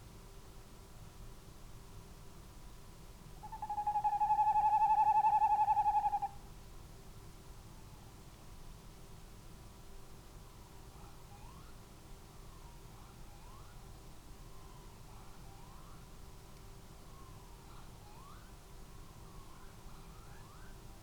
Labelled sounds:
Tawny Owl (Strix aluco)